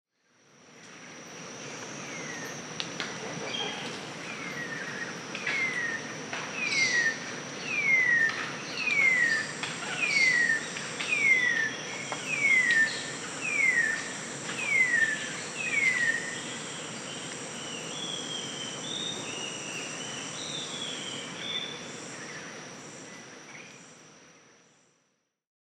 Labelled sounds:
Black Cicadabird (Edolisoma melas)
- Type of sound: song
- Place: near Malagufuk, Klasow Valley, Sorong, Papua Barat, Indonesia
- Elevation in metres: 100
- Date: 2019-08-17 15:30